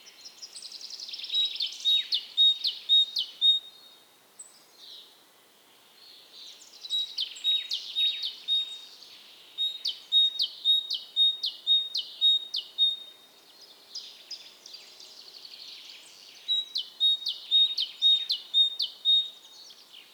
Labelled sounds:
Great Tit (Parus major)
- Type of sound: song